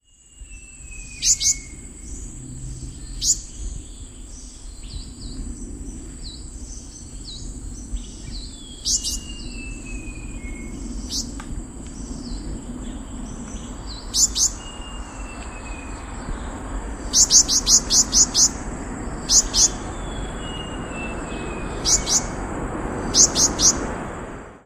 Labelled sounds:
Crimson-breasted Flowerpecker (Prionochilus percussus)
- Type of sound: call
- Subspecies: ignicapilla
- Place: Gunung Arong Forest Reserve, Mersing (near Endau), Johor, Malaysia
- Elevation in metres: 10
- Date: 2015-06-01 09:00